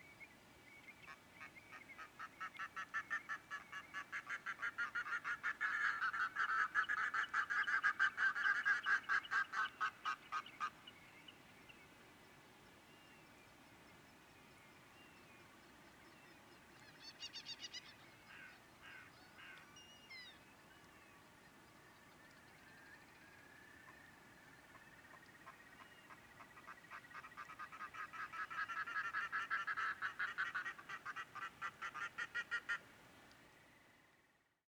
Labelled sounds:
Red-throated Loon (Gavia stellata)
- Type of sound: flight call